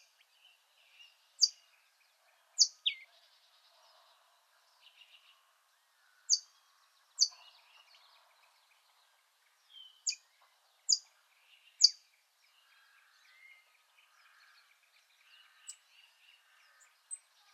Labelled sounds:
Rufous-winged Sparrow (Peucaea carpalis)